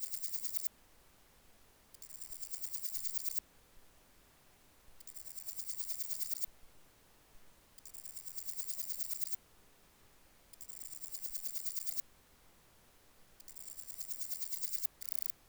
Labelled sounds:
Panaitoliko Greek Bush-cricket (Parnassiana panaetolikon)
- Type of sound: calling song